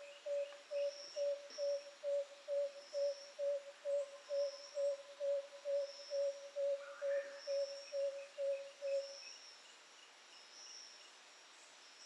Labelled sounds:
Tawny-bellied Screech Owl (Megascops watsonii)
- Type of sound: song